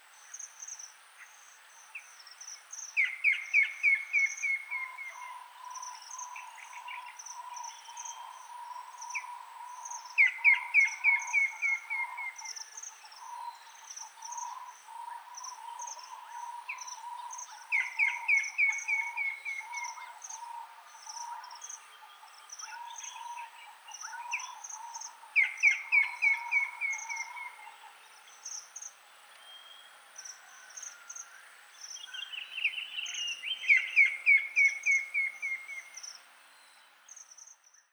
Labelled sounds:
Blue-breasted Kingfisher (Halcyon malimbica)
- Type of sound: song